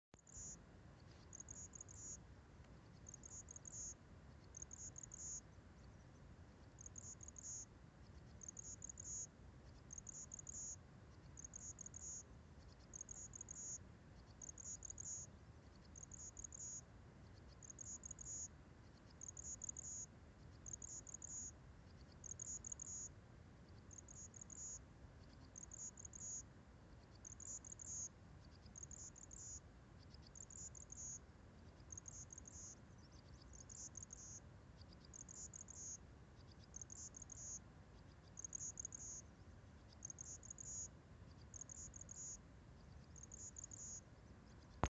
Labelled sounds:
West Himalayan Bush Warbler (Locustella kashmirensis)
- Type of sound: song
- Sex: male
- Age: adult
- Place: Satrundi, Chamba, Himachal Pradesh, India
- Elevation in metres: 3600
- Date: 2018-07-20 13:31
- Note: An individual belonging to buff breasted morph was seen singing on the mountain slopes covered with dwarf Rhododendroun (Rhododendron anthopogon) and herbacious growth mainly senecio jacquemontianus